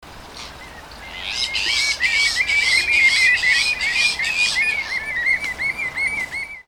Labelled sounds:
Sabine's Gull (Xema sabini)
- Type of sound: long call
- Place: Pensthorpe, Norfolk, United Kingdom
- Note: One of three captive birds at the time (!)